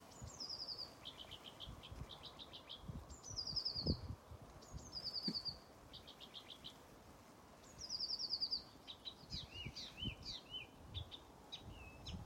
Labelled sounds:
Blyth's Reed Warbler (Acrocephalus dumetorum)
- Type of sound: song
- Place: Uppsala, Uppsala län, Sweden
- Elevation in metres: 30
- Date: 2021-05-25 17:34
- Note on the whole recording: Low foliage (bushes) next to a field with a river. Sparse deciduous trees also present